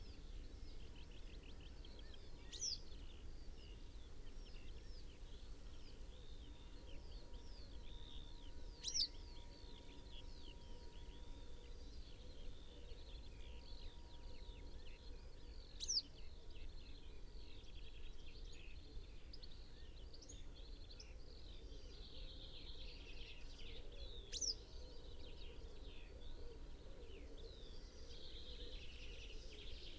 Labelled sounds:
Western Yellow Wagtail (Motacilla flava)